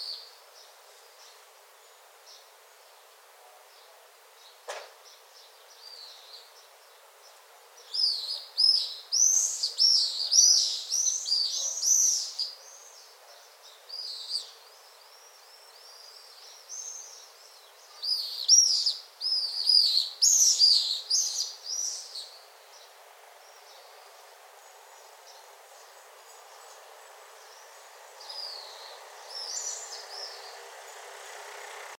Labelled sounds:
Pallid Swift (Apus pallidus)
- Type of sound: call